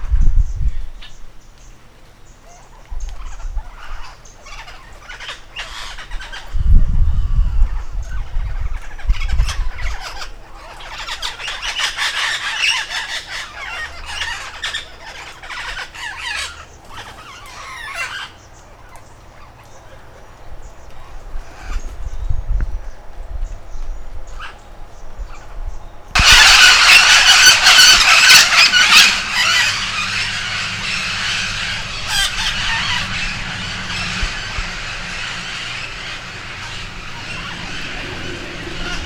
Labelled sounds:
Cuban Amazon (Amazona leucocephala)